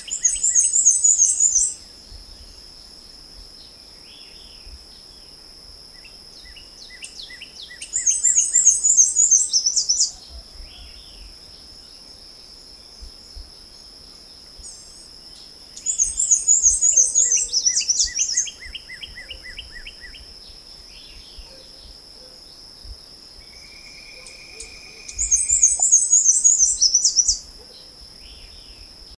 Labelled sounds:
Black-and-white Warbler (Mniotilta varia)
- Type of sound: song